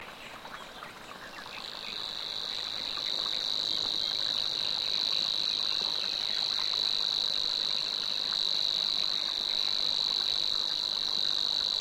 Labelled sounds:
Savi's Warbler (Locustella luscinioides)
- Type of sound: song
- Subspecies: luscinioides
- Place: Hajnówka, hajnowski, podlaskie, Poland
- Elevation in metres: 160
- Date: 2019-05-03 06:00